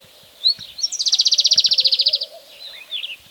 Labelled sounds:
Palestine Sunbird (Cinnyris osea)
- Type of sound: song
- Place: Wadi Feynan, Dana NP, Jordan
- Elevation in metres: 320
- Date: 2011-04-06 06:15